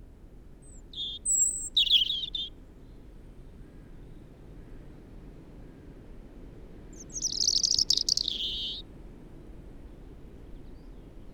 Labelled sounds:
European Robin (Erithacus rubecula)
- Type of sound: song